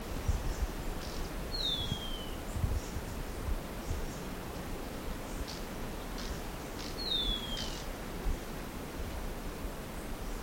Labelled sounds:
Golden-faced Tyrannulet (Zimmerius chrysops)
- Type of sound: song
- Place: Soatá, Alto Onzaga, Santander, Colombia
- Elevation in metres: 2500
- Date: 2005-10-02 8:42